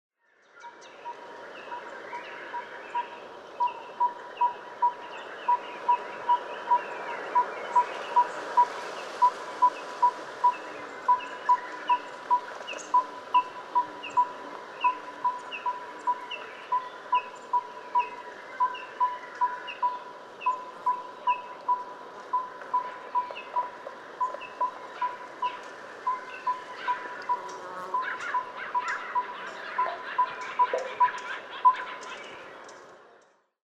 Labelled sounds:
Yellow-rumped Tinkerbird (Pogoniulus bilineatus)
- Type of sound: song
- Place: Nyachisala Forest, Kakoma, Mwinilunga, Northwestern Province, Zambia
- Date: 2019-09-18 07:00